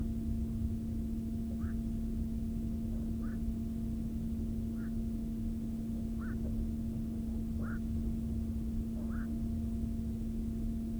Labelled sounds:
Black-crowned Night Heron (Nycticorax nycticorax)
- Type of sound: nocturnal flight call
- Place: Arrondissement de Carpentras (near Bédoin), Vaucluse, Provence-Alpes-Côte d'Azur, France
- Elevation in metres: 340
- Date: 2022-03-27 20:30